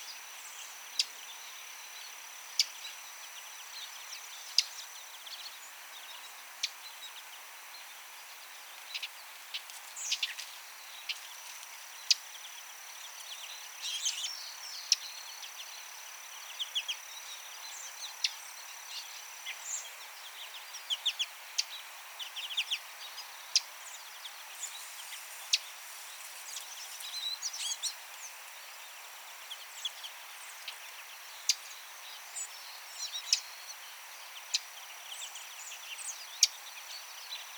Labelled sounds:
Lincoln's Sparrow (Melospiza lincolnii)